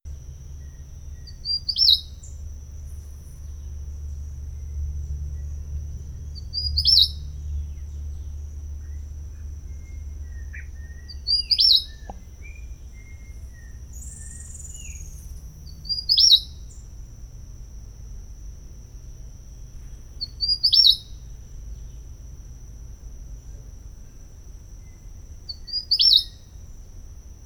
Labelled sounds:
Isthmian Wren (Cantorchilus elutus)
- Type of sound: song
- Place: Old Gamboa Road, Panama Province, Panama
- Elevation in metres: 90
- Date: 2017-11-14 06:53
- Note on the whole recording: Many repetitions of this species' "shrill" song